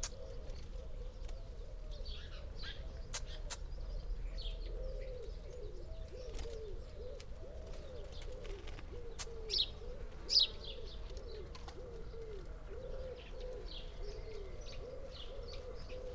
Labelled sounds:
Common Starling (Sturnus vulgaris)